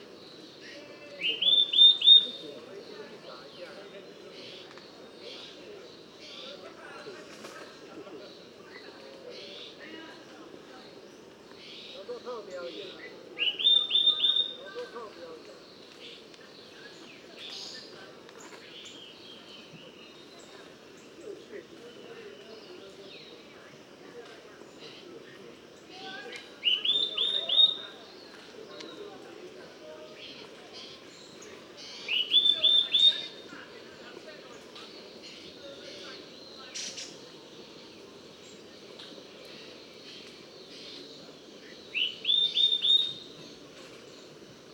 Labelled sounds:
Steere's Liocichla (Liocichla steerii)
- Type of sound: call
- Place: Xitou, Taiwan
- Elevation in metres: 1700
- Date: 2020-07-19 13:00